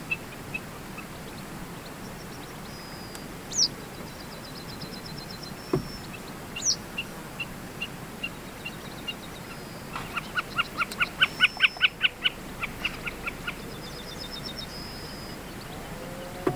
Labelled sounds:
Common Snipe (Gallinago gallinago)